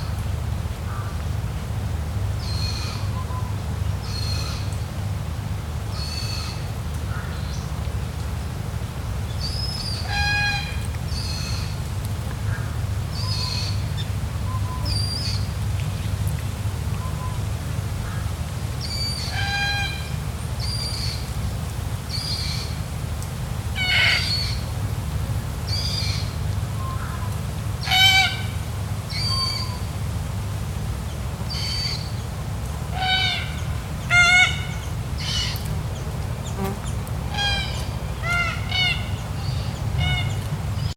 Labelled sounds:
Red-tailed Black Cockatoo (Calyptorhynchus banksii)
- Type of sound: call